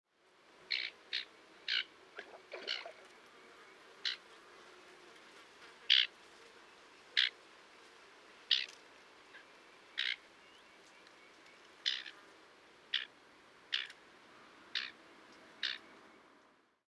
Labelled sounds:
Eurasian Reed Warbler (Acrocephalus scirpaceus)
- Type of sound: alarm call
- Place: Ryholm, Västergötland, Sweden
- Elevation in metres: 90
- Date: 2016-07-22 12:01
- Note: Juvenil Mallards in background